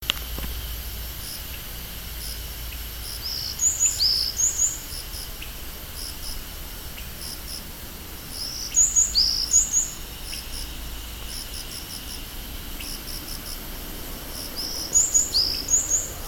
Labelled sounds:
Japanese Tit (Parus minor)
- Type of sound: song
- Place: Yanbaru Area Okinawa, Japan
- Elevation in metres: 150
- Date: 2013-06-05 07:30